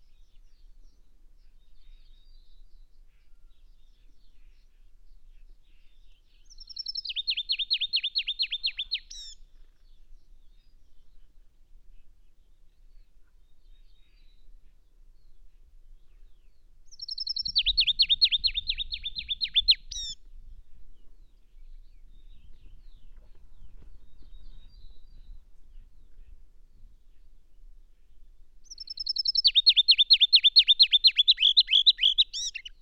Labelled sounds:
Taiga Flycatcher (Ficedula albicilla)
- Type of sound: song